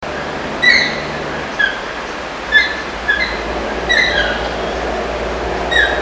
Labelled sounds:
Yellow-throated Toucan (Ramphastos ambiguus)
- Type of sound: song
- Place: La Selva, Sarapiqui, Heredia, Costa Rica
- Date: 2012-02-01